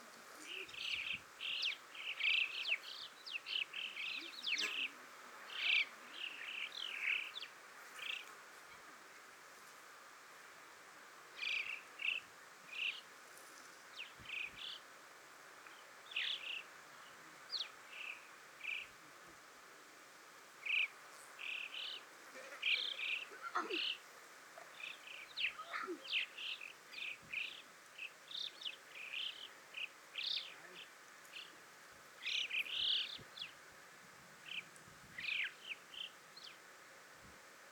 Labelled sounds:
Alpine Chough (Pyrrhocorax graculus)
- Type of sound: call
- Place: Arrondissement d'Oloron-Sainte-Marie (near Lescun), Pyrénées-Atlantiques, Nouvelle-Aquitaine, France
- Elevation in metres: 1200
- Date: 2010-08-10 15:00